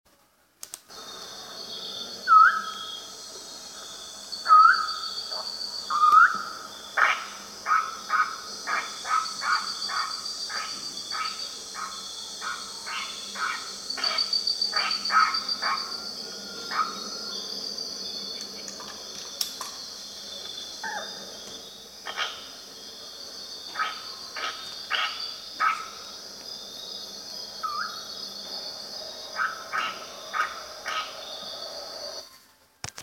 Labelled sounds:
Short-tailed Nighthawk (Lurocalis semitorquatus)
- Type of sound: flight call
- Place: Setor Samambaia, mata seca, perto da UFG-Agronomia, Goiânia-Goiás, Brazil
- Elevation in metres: 750
- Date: 2016-01-04 19:00